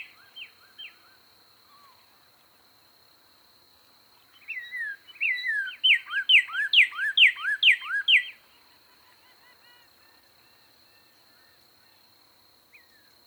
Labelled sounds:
Northern Cardinal (Cardinalis cardinalis)